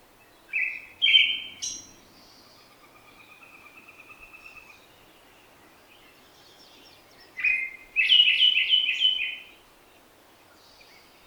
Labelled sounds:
Black Thrush (Turdus infuscatus)
- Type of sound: song
- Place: El Astillero, Reserva Comunal, San Bartolomé Milpas Altas, Sacatepequez, Guatemala
- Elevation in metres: 2300
- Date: 2013-04-26 08:00
- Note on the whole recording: Forest edge, near fields